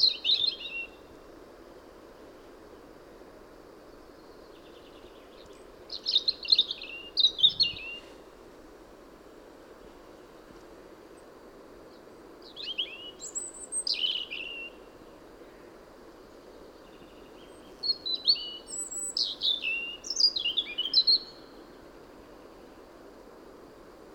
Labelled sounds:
European Robin (Erithacus rubecula)
- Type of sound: song